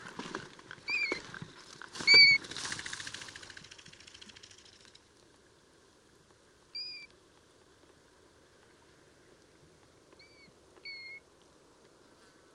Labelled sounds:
European Golden Plover (Pluvialis apricaria)
- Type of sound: Song
- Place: Kvitbergfjellet, Tromsø, Norway
- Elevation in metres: 350
- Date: 2012-07-10 11:00